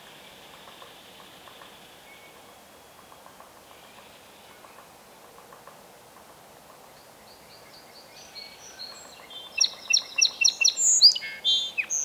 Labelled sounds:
Song Sparrow (Melospiza melodia)
- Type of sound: song